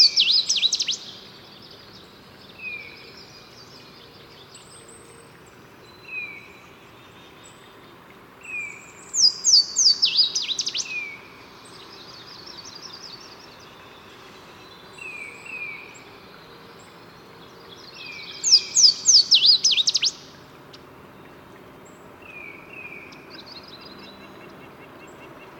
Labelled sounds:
Louisiana Waterthrush (Parkesia motacilla)
- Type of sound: song